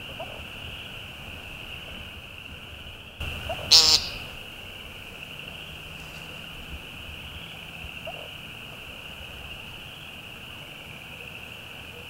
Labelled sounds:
American Woodcock (Scolopax minor)
- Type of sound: song